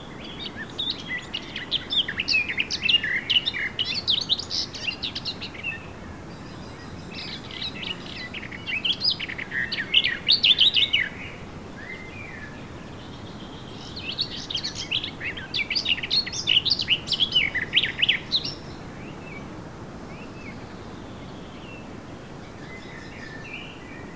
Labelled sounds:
Eurasian Blackcap (Sylvia atricapilla)
- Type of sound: song